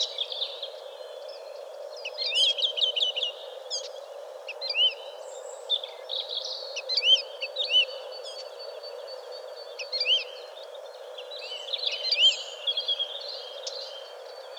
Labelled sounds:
Woodlark (Lullula arborea)